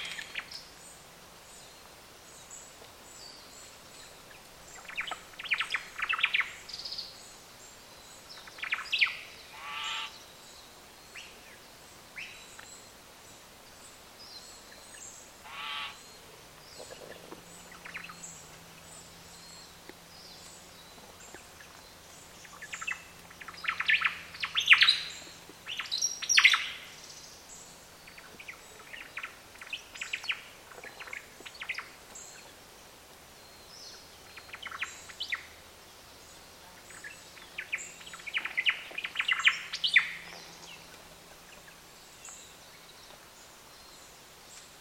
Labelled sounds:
Omao (Myadestes obscurus)
- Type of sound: song